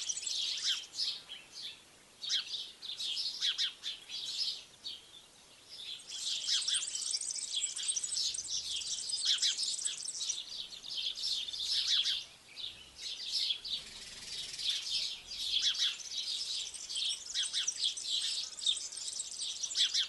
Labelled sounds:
House Sparrow (Passer domesticus)